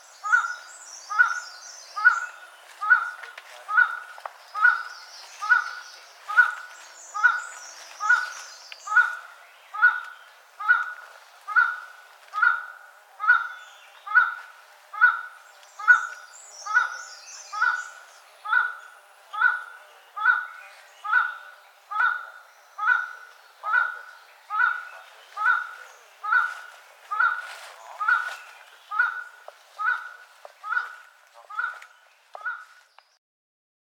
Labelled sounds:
Highland Tinamou (Nothocercus bonapartei)
- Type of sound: song